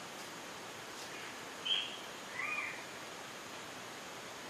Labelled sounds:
Squirrel Cuckoo (Piaya cayana)
- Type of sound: call
- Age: adult
- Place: Monte Alegre, Comunidade Tinguizal Kalunga, Goiás, Brazil
- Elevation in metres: 460
- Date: 2023-03-25 8:04
- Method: in the hand